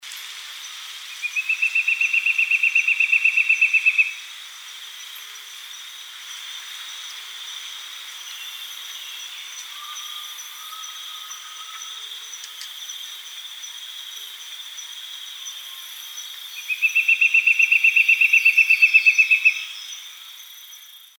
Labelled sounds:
Western Fire-eye (Pyriglena maura)
- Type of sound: song
- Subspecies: maura
- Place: Corumbá, MS, Brazil
- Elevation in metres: 150
- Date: 2000-01-16 07:31
- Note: Forest at foot of the Morro do Urucum. Two natural songs by a bird in thick undergrowth. Male seen after playback